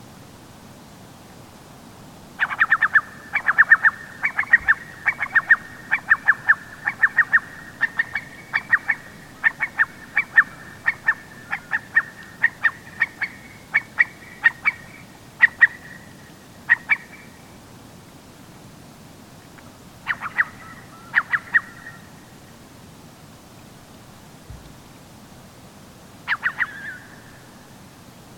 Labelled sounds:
Eurasian Curlew (Numenius arquata)
- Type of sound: alarm call
- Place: Ireland (near Ballyvoge), Cork, County Cork, Ireland
- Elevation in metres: 50
- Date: 2021-07-29 02:00